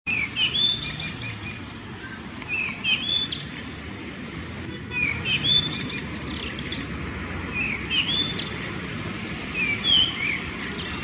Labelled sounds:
Great Thrush (Turdus fuscater)
- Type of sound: song
- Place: Kr 22 - AC 19 (near Bogotá), Bogotá, Colombia
- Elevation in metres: 2600
- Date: 2017-07-15 05:30
- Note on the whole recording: Canto registrado a las 5:30 am, antes del amanecer